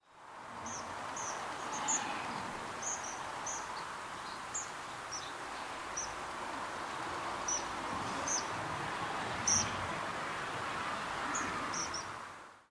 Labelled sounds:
Tree Pipit (Anthus trivialis)
- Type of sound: flight call
- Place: Villa Mattoni, TE, Italy
- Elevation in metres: 260
- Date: 2021-09-19 19:00
- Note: Two birds passing over an olive tree grove